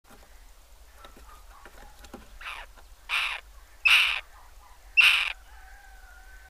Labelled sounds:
Black-winged Kite (Elanus caeruleus)
- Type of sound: call, flight call
- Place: espartinas, sevilla, andalucía, Spain
- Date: 2017-01-20